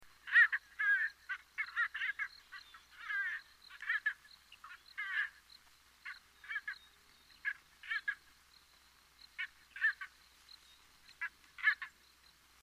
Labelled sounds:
White-bellied Bustard (Eupodotis senegalensis)
- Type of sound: song
- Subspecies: barrowii
- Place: Wakkerstroom, South Africa
- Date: 2007-01-05